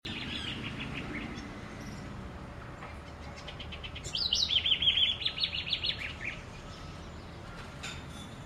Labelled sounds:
House Wren (Troglodytes aedon)
- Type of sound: song
- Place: Armenia, Armenia, Quindío, Colombia
- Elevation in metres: 1400
- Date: 2017-04-24 08:00
- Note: Al principio se puede escuchar tambien un Pitangus sulphuratus In the begin of record, one can also hear a Pitangus sulphuratus